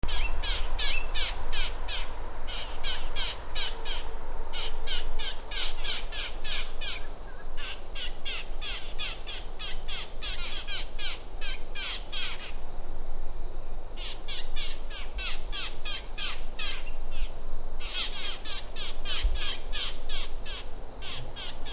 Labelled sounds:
Yellow-backed Oriole (Icterus chrysater)
- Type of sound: call, contact call
- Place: Lagos de Montebello, Chiapas, Mexico
- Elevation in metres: 1500
- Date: 2007-06-15 11:30